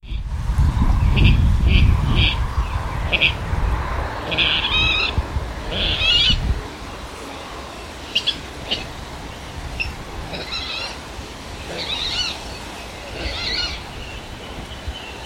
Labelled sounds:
Water Rail (Rallus aquaticus)
- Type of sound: call
- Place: Berlin, Berlin, Germany
- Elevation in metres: 70
- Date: 2014-05-10 00:00